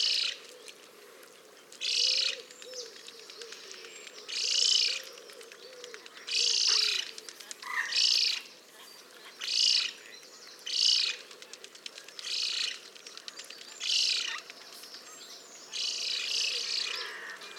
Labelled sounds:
Eurasian Spoonbill (Platalea leucorodia)
- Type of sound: call